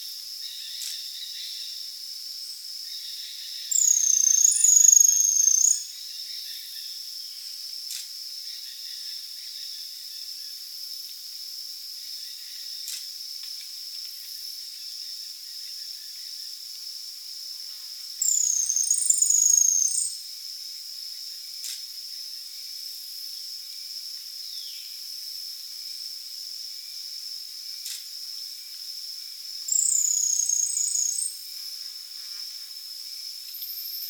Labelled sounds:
Golden-crowned Spadebill (Platyrinchus coronatus)
- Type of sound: call, song
- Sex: male
- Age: adult
- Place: Ixiamas (near Alto Madidi), Iturralde, Departamento de La Paz, Bolivia
- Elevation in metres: 280
- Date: 2021-10-27 09:25